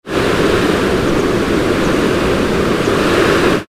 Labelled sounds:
Grey Wagtail (Motacilla cinerea)
- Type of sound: call
- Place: Paya Wa camp, Alaungdaw Kathapa National Park, Myanmar
- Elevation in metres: 340
- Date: 2006-09-07 17:35
- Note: Roaring background noise from rapids